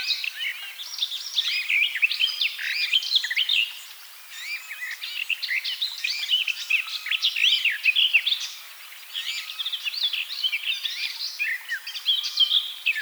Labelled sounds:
Garden Warbler (Sylvia borin)
- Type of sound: song